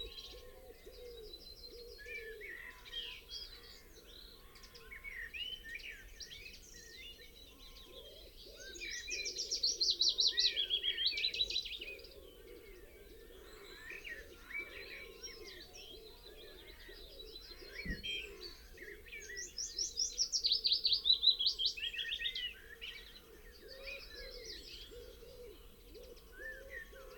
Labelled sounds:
Willow Warbler (Phylloscopus trochilus)
- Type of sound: song